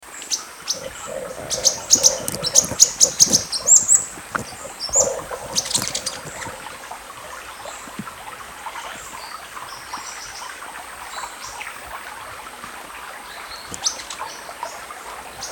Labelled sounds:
Purple-throated Sunbird (Leptocoma sperata)
- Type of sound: call
- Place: Polillo, Polillo Island, Quezon Province, Luzon, Philippines
- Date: 2001-01-08
- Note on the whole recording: birds calling and singing from certain locations